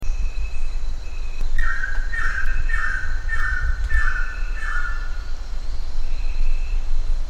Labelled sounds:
Rufous-breasted Wood Quail (Odontophorus speciosus)
- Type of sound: song
- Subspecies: soderstromii
- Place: Wildsumaco, 5km NW Guagua Sumaco, Napo, Ecuador
- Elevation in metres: 1300
- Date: 2008-05-24 7:30